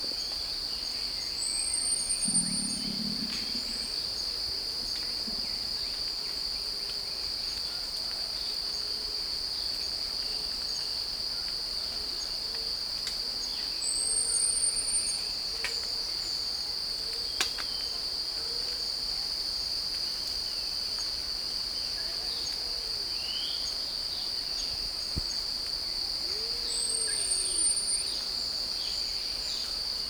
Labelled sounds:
Timor Stubtail (Urosphena subulata)
- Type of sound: call, song
- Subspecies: undescribed
- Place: Lakawahi area, southern peninsula, Romang Island, Indonesia
- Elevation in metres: 300
- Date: 2010-10-24 08:30